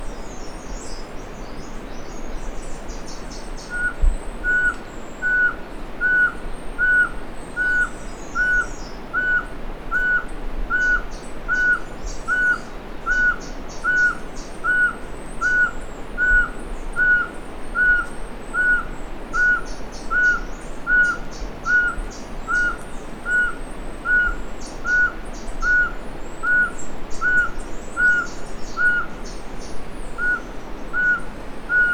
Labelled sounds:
Yungas Pygmy Owl (Glaucidium bolivianum)
- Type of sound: song
- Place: Chakone, La Paz, BO, Bolivia
- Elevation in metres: 3100
- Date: 2006-07-10 07:18
- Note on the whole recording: Habitat: Canopy in secondary regrowth (no understorey). Weather: Cold, variable, overcast. Perch height: 10m. Distance to observer: 15m. Id-ed by: Sight. Sex of main vocalizer: ?. Number vocalizing: 1